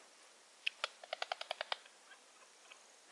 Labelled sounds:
Short-eared Owl (Asio flammeus)
- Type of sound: wing-clapping
- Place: Lawki Swamp, Biebrza NP, Gm. Trzcianne, moniecki, podlaskie, Poland
- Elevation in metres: 100
- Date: 2020-05-20 02:00
- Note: automatic recorder; silent series of Snape call just after claps